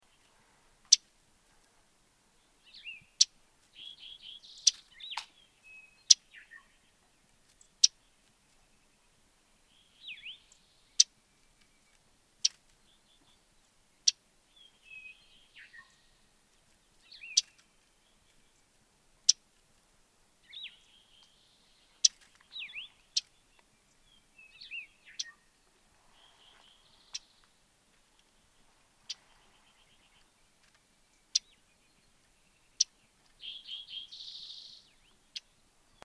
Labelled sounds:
Black-throated Grey Warbler (Setophaga nigrescens)
- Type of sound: call
- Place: Tommy's Draw, Rio Blanco Co., Colorado, United States
- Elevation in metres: 2050
- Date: 2012-05-13 09:30
- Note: calls from a female bird calling in a large juniper near a Northern Pygmy-Owl